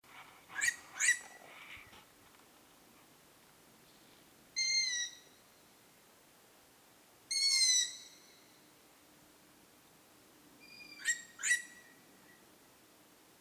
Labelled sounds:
Long-eared Owl (Asio otus)
- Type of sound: alarm call, begging call
- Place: D, NW, LEV, Opladen. Imbacher Weg, Garten und Gartenbrachen, Germany
- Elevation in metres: 80
- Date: 2019-06-04 00:28
- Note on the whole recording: Similar calls are identified as female alarm call, so in XC285357